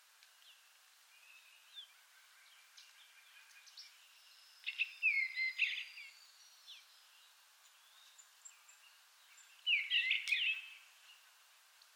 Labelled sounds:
Eastern Bluebird (Sialia sialis)
- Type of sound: song